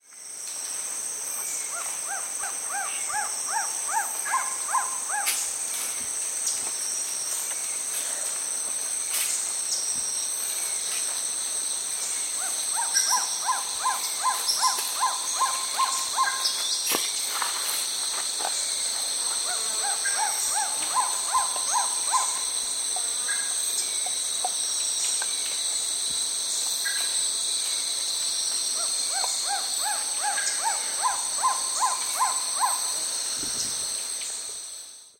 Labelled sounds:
Black-tailed Trogon (Trogon melanurus)
- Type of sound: song
- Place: Montsinéry, sentier du bagne des Annamites, French Guiana
- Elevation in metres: 20
- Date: 2019-10-05 10:30